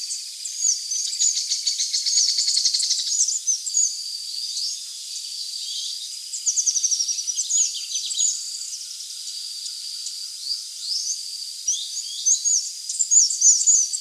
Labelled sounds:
Chestnut-vented Conebill (Conirostrum speciosum)
- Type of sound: song